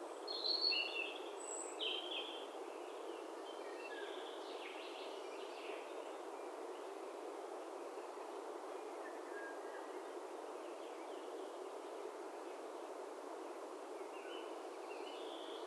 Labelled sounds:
European Robin (Erithacus rubecula)
- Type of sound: song